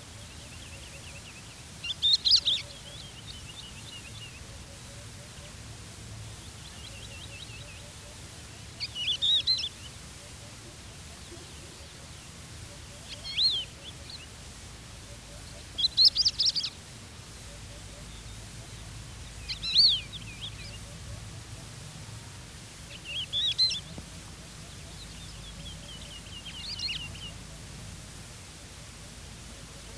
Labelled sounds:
Thekla's Lark (Galerida theklae)